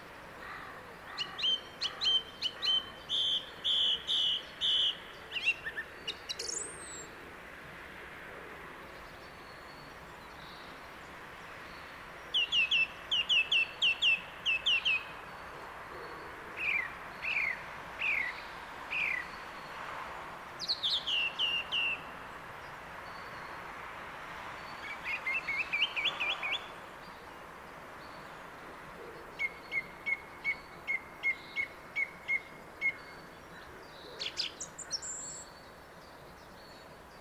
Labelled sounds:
Song Thrush (Turdus philomelos)
- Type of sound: song